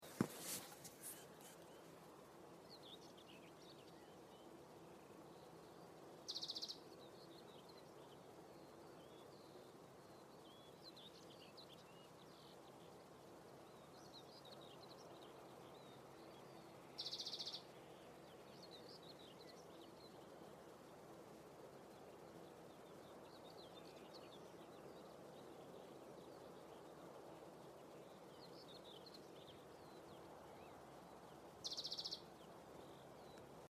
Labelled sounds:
Eastern Bonelli's Warbler (Phylloscopus orientalis)
- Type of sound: song
- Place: Newbiggin-by-the-Sea, Northumberland, England, United Kingdom
- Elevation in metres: 10
- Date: 2014-05-03 08:00